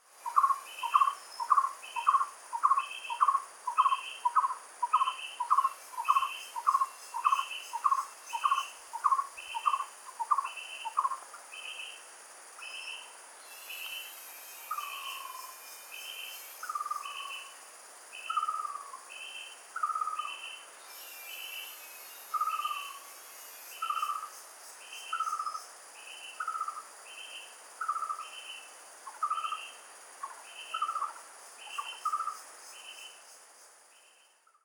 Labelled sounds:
Blue-throated Barbet (Psilopogon asiaticus)
- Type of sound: song
- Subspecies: davisoni
- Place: Tad Kuang Si (spring area), Luang Prabang, Laos
- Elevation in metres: 600
- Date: 2021-04-03 17:30